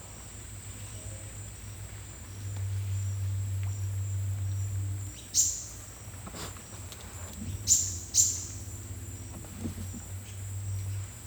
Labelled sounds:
Black-naped Monarch (Hypothymis azurea)
- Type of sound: call
- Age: adult
- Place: Sugai Menanggol, Kinabatangan District (near Kinabatangan), Bahagian Sandakan, Sabah, Malaysia
- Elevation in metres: 20
- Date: 2022-11-14 16:28
- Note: No filtering or other modification to recording. Recorded from small boat floating on river